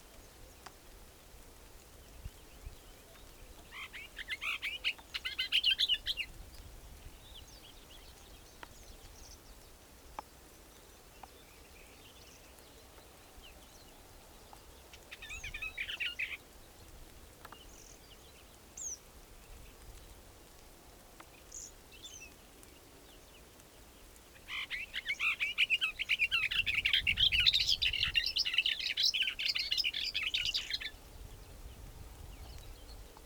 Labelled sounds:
Booted Warbler (Iduna caligata)
- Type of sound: song